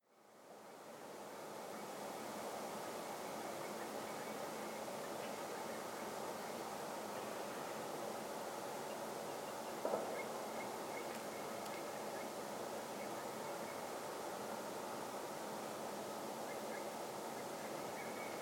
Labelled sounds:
Pied Avocet (Recurvirostra avosetta)
- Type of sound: flight call
- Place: Bekemaheerd, Groningen, Groningen, Netherlands
- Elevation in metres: 0
- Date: 2019-04-17 01:30